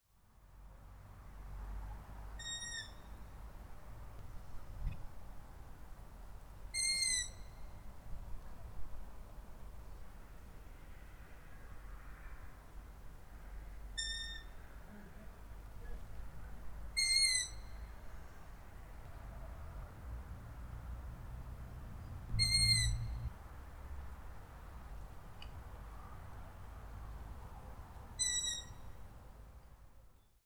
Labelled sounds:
Long-eared Owl (Asio otus)
- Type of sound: begging call
- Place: Přerov, Kabelíkova (near Přerov), Přerov, Olomoucký kraj, Czech Republic
- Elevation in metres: 240
- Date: 2020-07-04 22:00